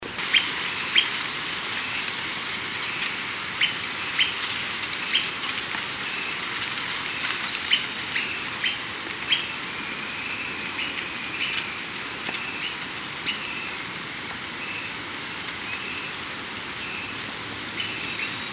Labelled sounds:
Olivaceous Woodcreeper (Sittasomus griseicapillus)
- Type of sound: call
- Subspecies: reiseri
- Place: Chapada do Araripe. National Forest above Crato, Brazil
- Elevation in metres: 950
- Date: 2001-11-16 07:05
- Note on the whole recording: dry forest - two cuts, probably natural and after playback